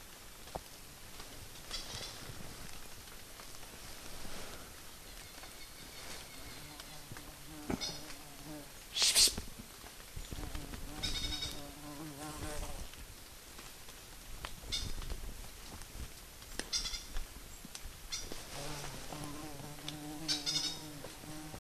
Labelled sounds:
Grass-green Tanager (Chlorornis riefferii)
- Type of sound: call